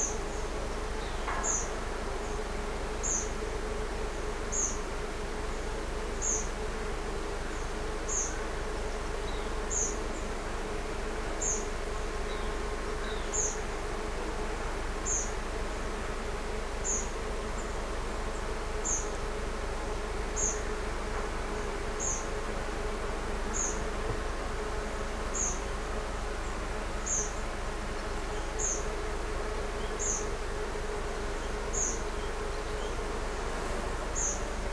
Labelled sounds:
Olive-backed Pipit (Anthus hodgsoni)
- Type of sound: call